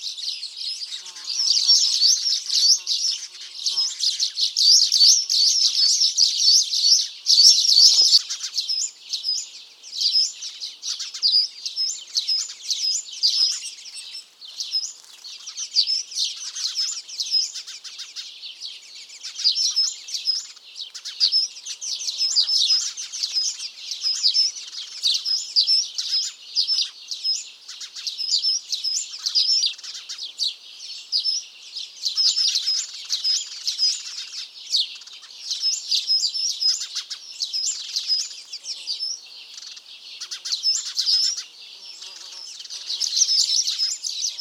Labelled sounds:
Spanish Sparrow (Passer hispaniolensis)